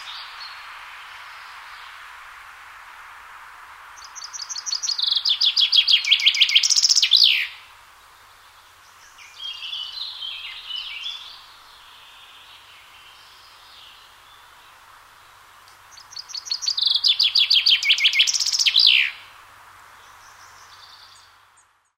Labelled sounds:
Common Chaffinch (Fringilla coelebs)
- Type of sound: song